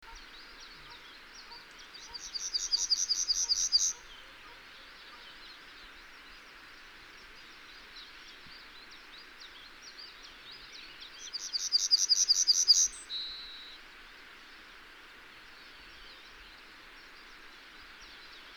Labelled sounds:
Pine Bunting (Emberiza leucocephalos)
- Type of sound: song
- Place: Aktaš, Ulaganskiy rayon, Altay Republits, Russian Federation
- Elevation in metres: 1400
- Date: 2010-06-18 16:00